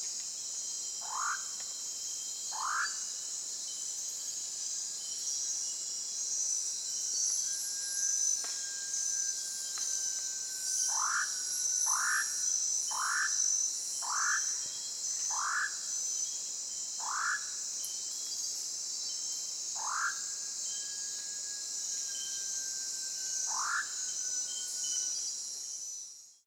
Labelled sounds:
Blackish Nightjar (Nyctipolus nigrescens)
- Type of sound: display